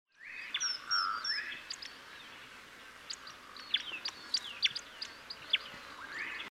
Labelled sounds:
Black-faced Waxbill (Brunhilda erythronotos)
- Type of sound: call
- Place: Near Lembeni, Kilimanjaro, Tanzania
- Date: 2019-10-31 09:00